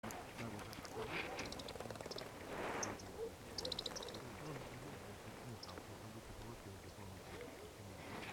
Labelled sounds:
Yellowhammer (Emberiza citrinella)
- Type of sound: alarm call, call, flight call
- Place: Lerik, Ardabil Province, Azerbaijan
- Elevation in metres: 1100
- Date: 2019-03-31 08:30